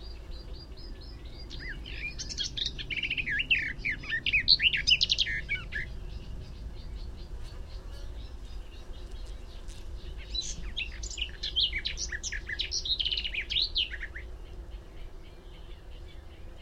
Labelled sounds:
Garden Warbler (Sylvia borin)